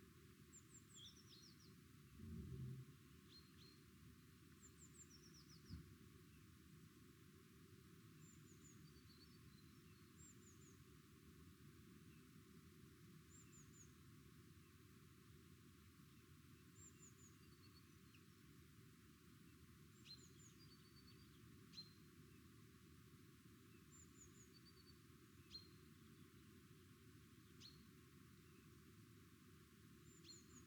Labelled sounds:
Common Chaffinch (Fringilla coelebs)